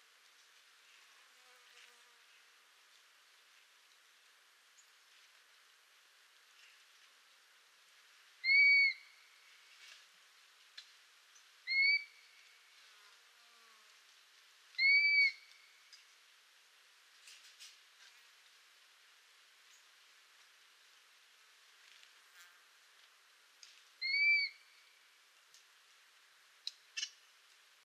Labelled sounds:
Dusky-capped Flycatcher (Myiarchus tuberculifer)
- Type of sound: call